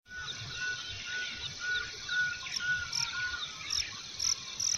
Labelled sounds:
Pearl-spotted Owlet (Glaucidium perlatum)
- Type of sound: whistle
- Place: Mandegee farm, oloitoktok, Kenya
- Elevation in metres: 1500
- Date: 2020-10-27 18:36
- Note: heard on a tree